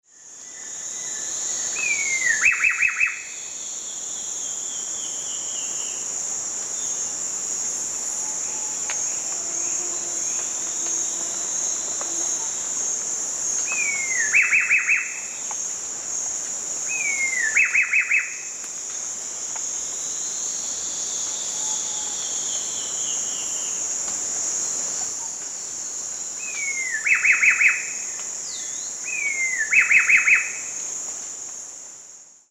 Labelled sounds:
Coraya Wren (Pheugopedius coraya)
- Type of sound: song
- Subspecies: griseipectus
- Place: Pastaza: Kapawi area, left bank Río Pastaza, Ecuador
- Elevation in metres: 250